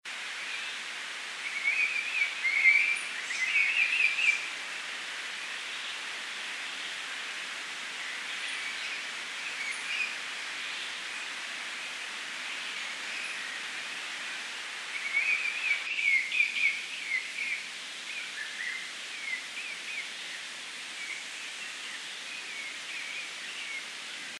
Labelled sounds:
Blue-bellied Parrot (Triclaria malachitacea)
- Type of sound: call
- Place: Rio Piavú, Camburi, São Sebastião, São Paulo, Brazil
- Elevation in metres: 25
- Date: 1999-11-01 5:35
- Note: DCB 289-4A